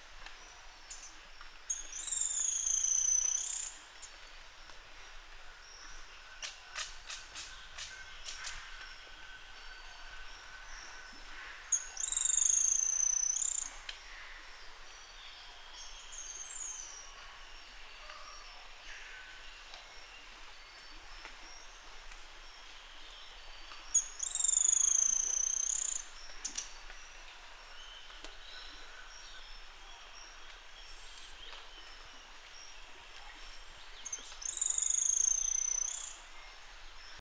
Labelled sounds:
Golden-crowned Spadebill (Platyrinchus coronatus)
- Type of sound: song